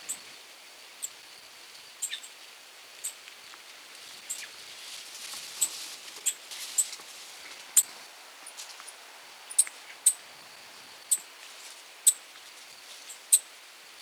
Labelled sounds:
Pale-naped Brushfinch (Atlapetes pallidinucha)